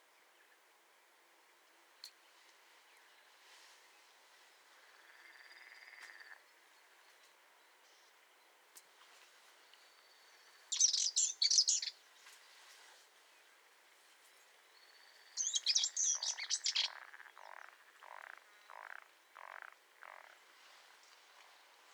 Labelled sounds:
Moltoni's Warbler (Curruca subalpina)
- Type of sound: song